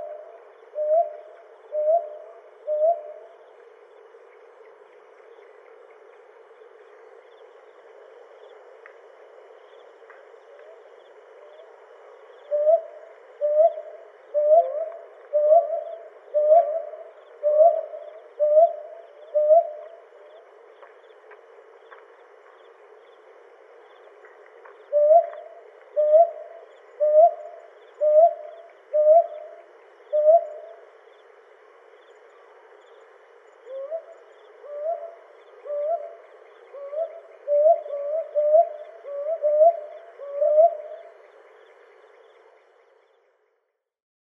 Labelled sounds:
Hume's Hawk-Owl (Ninox obscura)